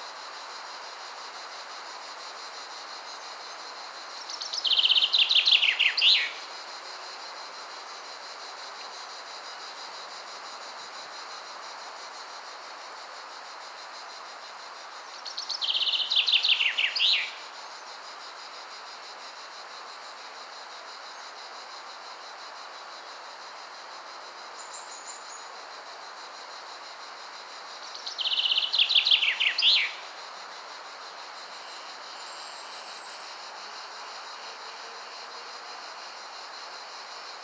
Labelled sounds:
Common Chaffinch (Fringilla coelebs)
- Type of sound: song